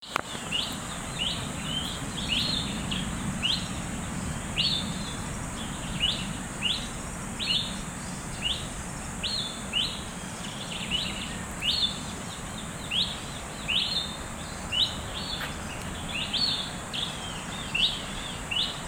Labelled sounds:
Sombre Greenbul (Andropadus importunus)
- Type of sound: call
- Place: Stormsriver mouth, Tsitsikama park, Eastern Cape, South Africa
- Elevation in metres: 130
- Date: 2018-04-18 07:30